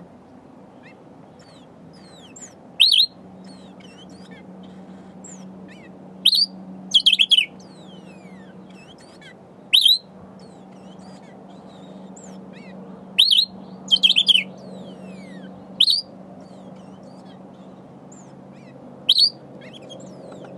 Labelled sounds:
Sombre Greenbul (Andropadus importunus)
- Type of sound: song